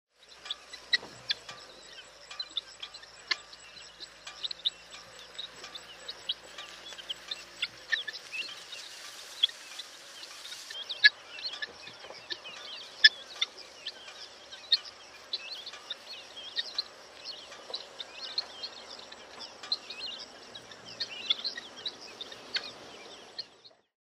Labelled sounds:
Helmeted Guineafowl (Numida meleagris)